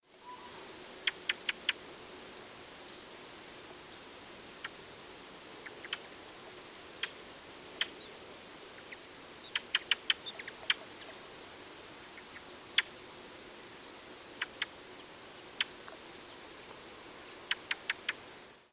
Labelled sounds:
Ring Ouzel (Turdus torquatus)
- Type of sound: call
- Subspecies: torquatus
- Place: De Tuintjes, Texel, North Holland, Netherlands
- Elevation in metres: 0
- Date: 2013-09-28 08:00
- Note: Calls of migrant on the ground